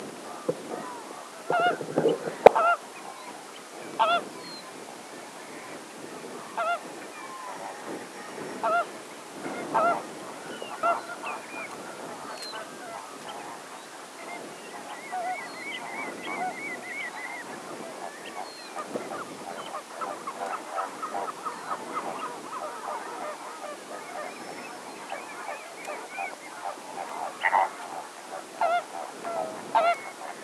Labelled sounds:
Greater Flamingo (Phoenicopterus roseus)
- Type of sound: call
- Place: Dakhlet Nouadhibou, Mauritania
- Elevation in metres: 0
- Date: 2017-01-25 08:25